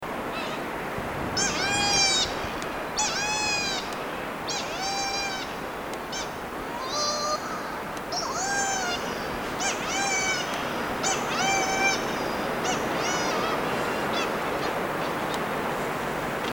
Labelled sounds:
Pink-footed Shearwater (Ardenna creatopus)
- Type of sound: call
- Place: Juan Fernández, Valparaiso, Región de Valparaíso, Chile
- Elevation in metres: 460
- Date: 2016-11-20 21:30